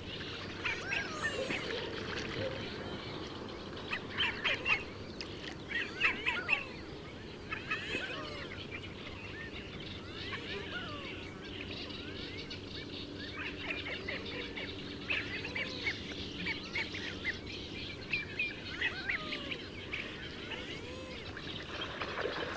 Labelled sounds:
Common Pochard (Aythya ferina)
- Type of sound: call